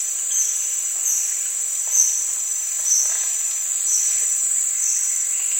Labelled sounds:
Oriental Dwarf Kingfisher (Ceyx erithaca)
- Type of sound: call
- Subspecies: motleyi
- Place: Klias Forest Reserve, Sabah, Borneo, Malaysia
- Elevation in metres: 30
- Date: 2014-10-31 08:00